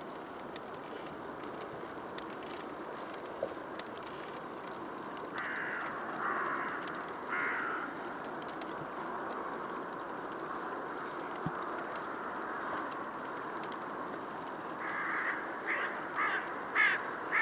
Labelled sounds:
Hooded Crow (Corvus cornix)
- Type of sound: call